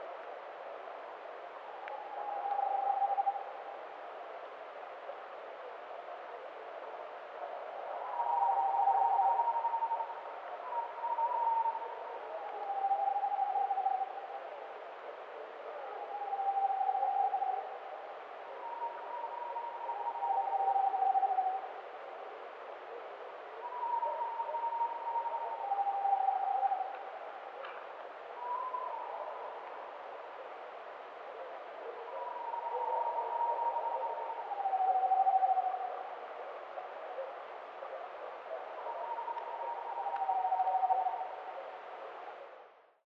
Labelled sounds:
Tawny Owl (Strix aluco)
- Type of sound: call